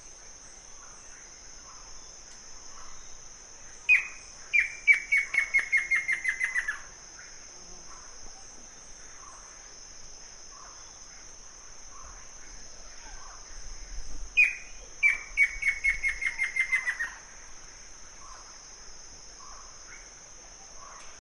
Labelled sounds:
White-lined Antbird (Myrmoborus lophotes)
- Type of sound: song